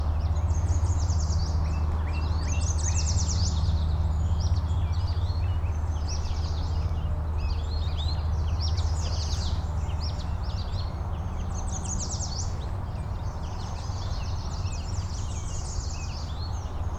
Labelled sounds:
American Yellow Warbler (Setophaga aestiva)
- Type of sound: song
- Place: Haldimand (near Cayuga), Haldimand County, Ontario, Canada
- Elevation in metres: 170
- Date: 2016-05-11 11:35
- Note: Recorded by Riya. Several Yellow Warblers singing at a distance